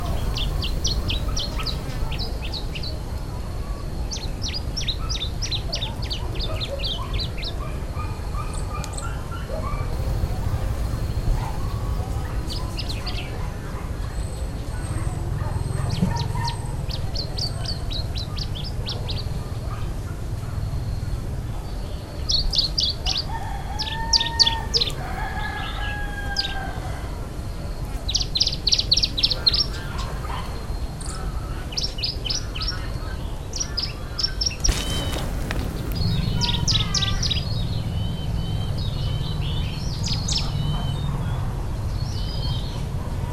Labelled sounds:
Dusky Warbler (Phylloscopus fuscatus)
- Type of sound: song
- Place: Hanoi, Vietnam
- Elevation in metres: 20
- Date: 2015-04-26 10:00
- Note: Passage migrant bird seen singing on 2 different days (25-26th April 2015) Maybe plastic song